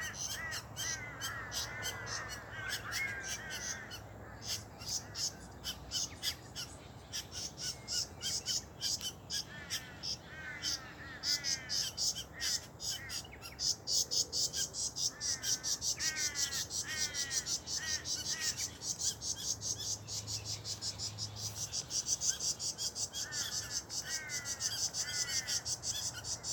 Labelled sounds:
White-browed Scrubwren (Sericornis frontalis)
- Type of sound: alarm call